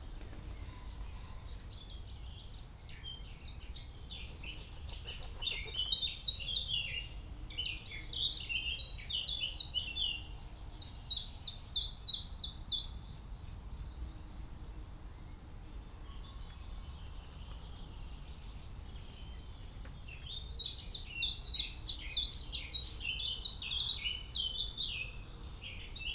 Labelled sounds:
Common Chiffchaff (Phylloscopus collybita)
- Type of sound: song